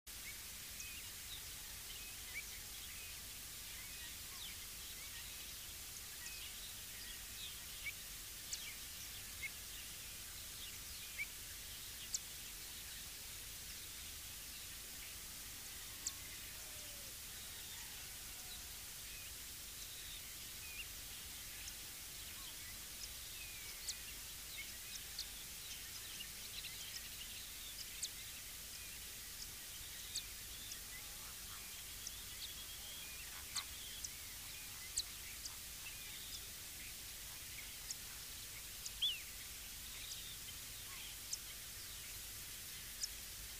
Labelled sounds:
Zitting Cisticola (Cisticola juncidis)
- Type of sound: call
- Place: salinas de bonanza, sanlúcar de barrameda, cádiz, andalucía, Spain
- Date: 2016-08-07